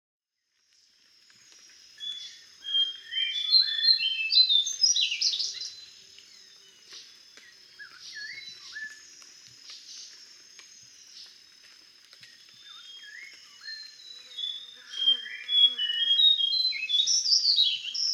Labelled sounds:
Lesser Shortwing (Brachypteryx leucophris)
- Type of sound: song
- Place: Telecom loop. Fraser's Hill (Bukit Fraser), Pahang, Malaysia
- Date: 2014-05-25 07:30